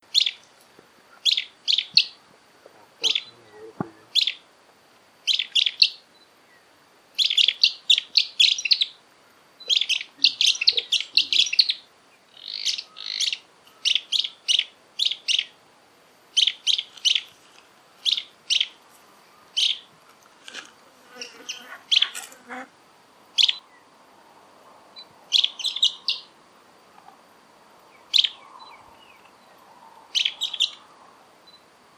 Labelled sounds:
Tawny-crowned Pygmy Tyrant (Euscarthmus meloryphus)
- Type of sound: song
- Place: Britânia, Goiás, Brazil
- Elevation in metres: 280
- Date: 2019-10-05 7:24